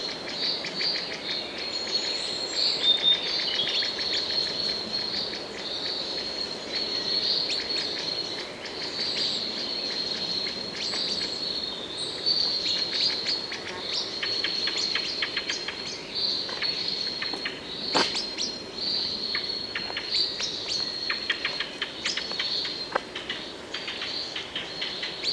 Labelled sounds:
Ring Ouzel (Turdus torquatus)
- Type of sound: alarm call, call
- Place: Col de la Faucille, Ain, France
- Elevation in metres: 1300
- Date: 2018-06-25 06:30